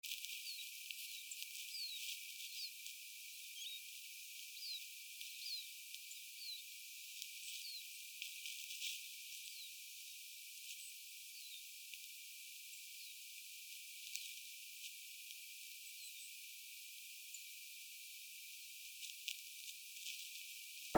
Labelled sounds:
Eurasian Siskin (Spinus spinus)
- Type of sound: flight call
- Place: Elbrusskiy rayon, Kabardino-Balkarskaya Republits, Russian Federation
- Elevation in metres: 2600
- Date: 2016-10-12 10:00